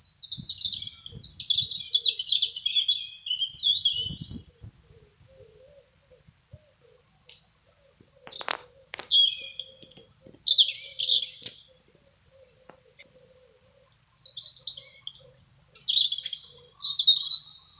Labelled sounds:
European Robin (Erithacus rubecula)
- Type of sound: song
- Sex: male
- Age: adult
- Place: Saint-Ghislain, Hainaut, Wallonie, Belgium
- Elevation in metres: 20
- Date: 2020-04-17 13:40